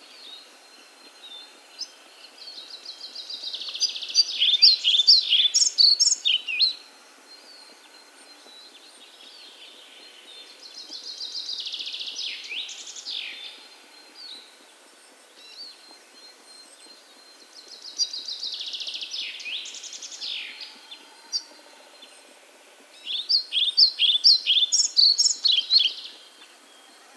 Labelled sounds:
European Pied Flycatcher (Ficedula hypoleuca)